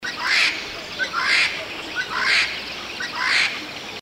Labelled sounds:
Double-spurred Spurfowl (Pternistis bicalcaratus)
- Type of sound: call
- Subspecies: adamauae
- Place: Hotel Mondial, Bamenda, Cameroon
- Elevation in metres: 1300
- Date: 2012-04-04
- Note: Louder series given by a bird moving through mixed farmbush